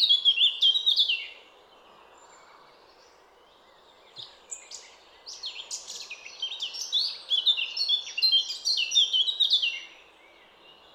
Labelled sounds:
Eurasian Blackcap (Sylvia atricapilla)
- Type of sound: song